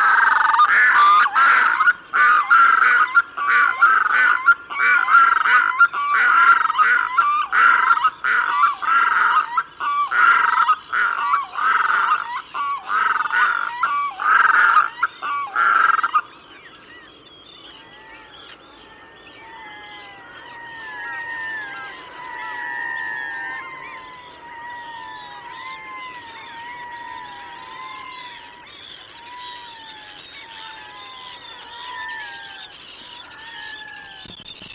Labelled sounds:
Red-throated Loon (Gavia stellata)
- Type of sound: song